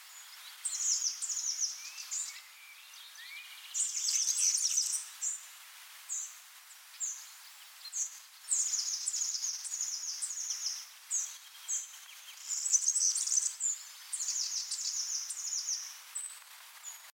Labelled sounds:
European Serin (Serinus serinus)
- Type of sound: song